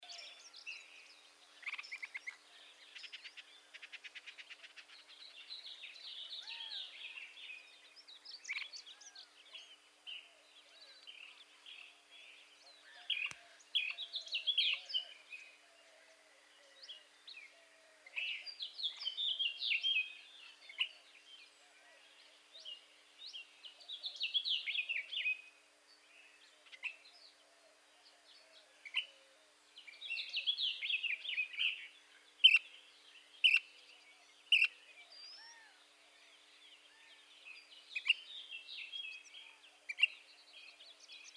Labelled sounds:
Ash-throated Flycatcher (Myiarchus cinerascens)
- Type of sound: call
- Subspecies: cinerascens
- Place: Portal, Arizona, United States
- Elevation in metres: 1400
- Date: 2011-06-04 06:37
- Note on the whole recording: interaction calls of a pair, considerable variety of calls